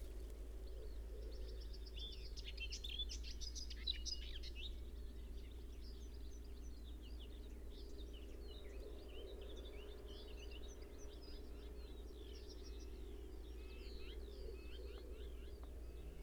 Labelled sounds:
Common Whitethroat (Curruca communis)